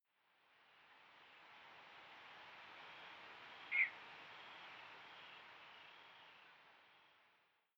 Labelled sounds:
Little Bittern (Ixobrychus minutus)
- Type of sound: flight call
- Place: Área Metropolitana de Sevilla (near Isla Mayor), Sevilla, Andalucía, Spain
- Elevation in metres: 0
- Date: 2018-08-04 02:17